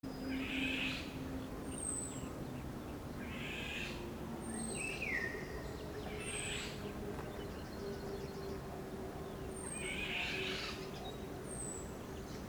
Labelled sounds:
Eurasian Golden Oriole (Oriolus oriolus)
- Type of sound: call
- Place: Sin'yaly, Cheboksarskiy Rayon, Chuvashia, Russian Federation
- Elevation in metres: 130
- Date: 2020-07-04 07:30